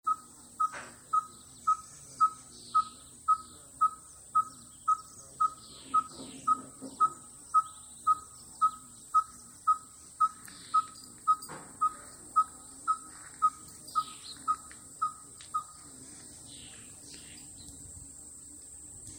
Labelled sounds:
Red-fronted Tinkerbird (Pogoniulus pusillus)
- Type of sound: song
- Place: mti mmoja, monduli arusha, Tanzania
- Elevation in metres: 1400
- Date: 2020-12-02